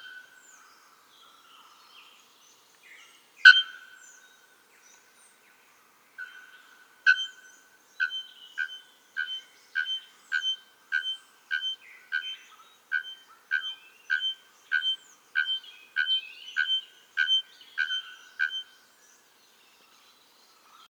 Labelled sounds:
Bare-throated Bellbird (Procnias nudicollis)
- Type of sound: song